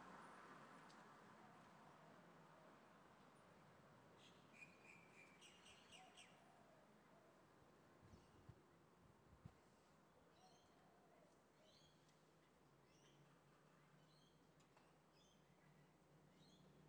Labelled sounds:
Common Myna (Acridotheres tristis)
- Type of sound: song